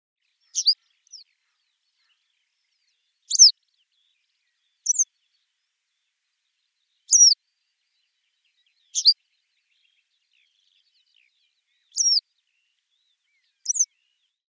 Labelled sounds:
Western Yellow Wagtail (Motacilla flava)
- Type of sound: alarm call, call, flight call
- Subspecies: flava
- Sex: male
- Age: adult
- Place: Gmina Łęczyca (near Łęczyca), łęczycki, województwo łódzkie, Poland
- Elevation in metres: 100
- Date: 2018-07-12 11:00
- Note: on Montagu's Harrier